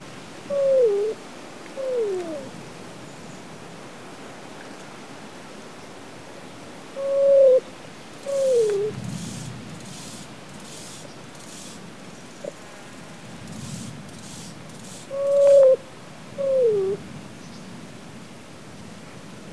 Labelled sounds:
Lesser Roadrunner (Geococcyx velox)
- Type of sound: song
- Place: Sonora hwy 16 Km 198, Mexico
- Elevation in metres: 1000
- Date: 2015-08-15 14:15